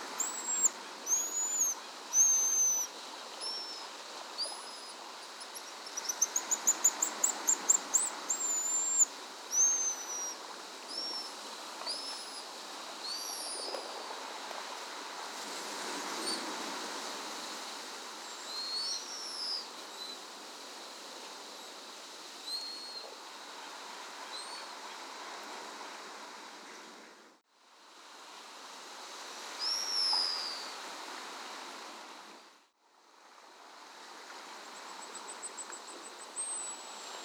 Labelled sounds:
Pigeon Guillemot (Cepphus columba)